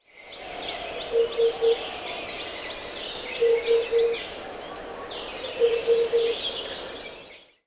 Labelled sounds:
Himalayan Cuckoo (Cuculus saturatus)
- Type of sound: song
- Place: Chitwan National Park, Narayani, Central Region, Nepal
- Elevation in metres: 190
- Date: 2012-04-11 09:00